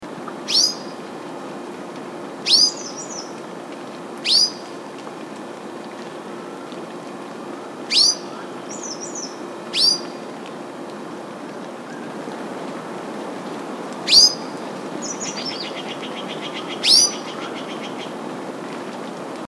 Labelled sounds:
Dark-rumped Rosefinch (Carpodacus edwardsii)
- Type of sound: call
- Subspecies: rubicundus
- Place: Mishmi Hills nr Muyudia Pass, Arunachal Pradesh, India
- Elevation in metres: 2680
- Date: 2013-04-10 08:50